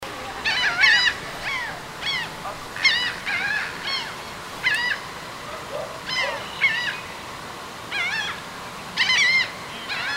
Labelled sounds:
Laughing Gull (Leucophaeus atricilla)
- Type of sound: call
- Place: Sugarbush Dr, Holiday, Pasco, Florida, United States
- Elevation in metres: 0
- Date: 2013-04-02 08:00